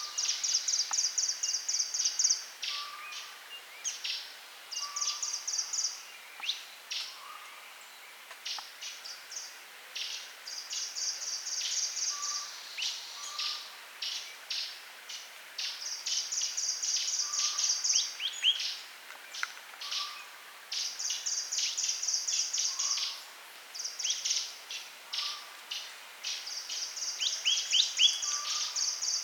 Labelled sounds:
Chapin's Apalis (Apalis chapini)
- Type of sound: song